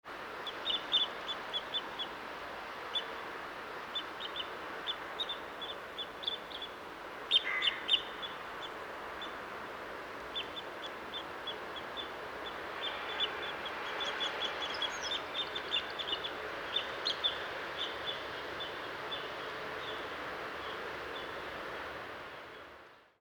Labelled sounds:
Parrot Crossbill (Loxia pytyopsittacus)
- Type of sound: call
- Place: Sandvik, Degerhamn Öland, Sweden
- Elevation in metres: 0
- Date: 2013-10-10 11:16